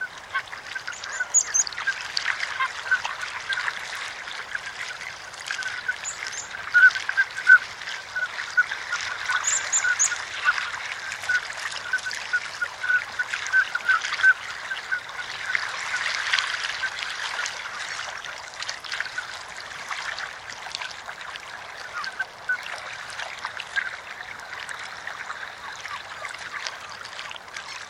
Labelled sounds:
Common Scoter (Melanitta nigra)
- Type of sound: call, song
- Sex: female, male
- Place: Straumsbukta, Norway
- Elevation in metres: 0
- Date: 2014-05-22 16:00
- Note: H6 telinga stereo Flock of 220 birds minimum